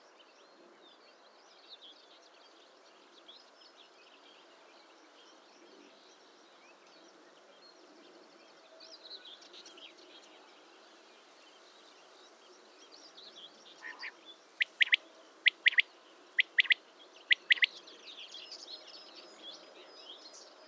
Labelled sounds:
Common Quail (Coturnix coturnix)
- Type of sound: song